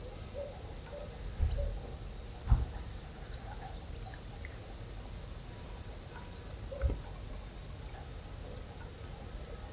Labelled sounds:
Western Yellow Wagtail (Motacilla flava)
- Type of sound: nocturnal flight call
- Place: Sare, Pyrénées-Atlantiques, Nouvelle-Aquitaine, France
- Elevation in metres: 440
- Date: 2021-09-05 06:33